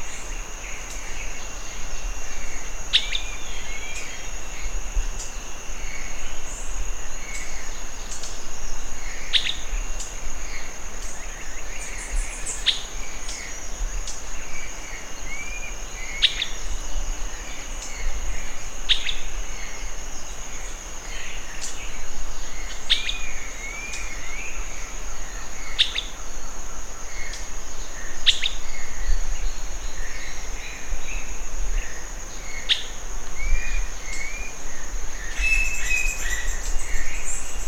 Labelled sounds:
Streaked Flycatcher (Myiodynastes maculatus)
- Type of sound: call